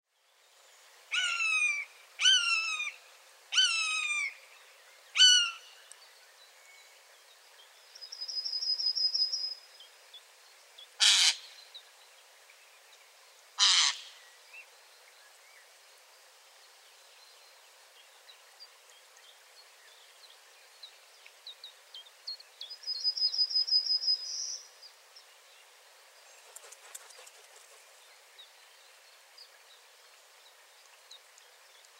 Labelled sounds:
Eurasian Jay (Garrulus glandarius)
- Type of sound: call
- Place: Lümanda vald, Saaremaa, Estonia
- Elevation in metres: 0
- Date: 2017-07-09 08:41
- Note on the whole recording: Amplified. Recorded from webcam Beaver, Lümanda vald, Saaremaa, Estonia